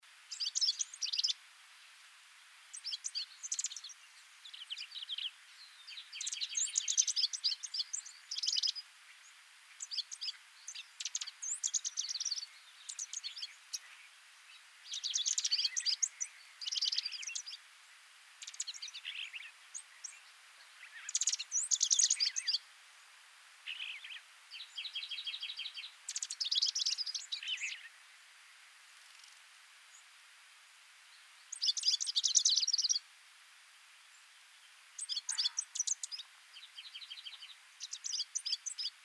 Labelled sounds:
Dark-eyed Junco (Junco hyemalis)
- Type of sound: subsong
- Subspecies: mearnsi
- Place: Portal, Arizona, United States
- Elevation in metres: 1400
- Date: 2010-04-05 10:43